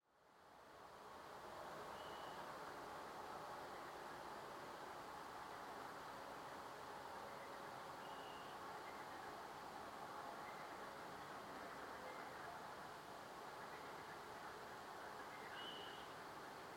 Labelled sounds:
Water Rail (Rallus aquaticus)
- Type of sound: nocturnal flight call
- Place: Arrondissement Halle-Vilvoorde (near Linkebeek), Vlaams-Brabant, Vlaams Gewest, Belgium
- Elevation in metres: 40
- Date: 2022-06-14 01:27
- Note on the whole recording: Several calls of individual flying by. Best heard at around 0:34. Songs of frogs in background